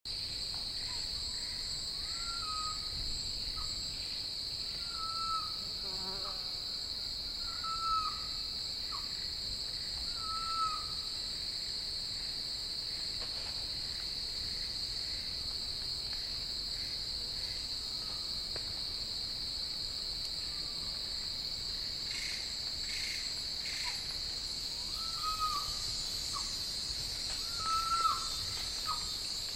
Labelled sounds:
Pavonine Quetzal (Pharomachrus pavoninus)
- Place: PNN Chiribiquete, sararamano, Colombia
- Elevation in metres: 350
- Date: 2000-01-04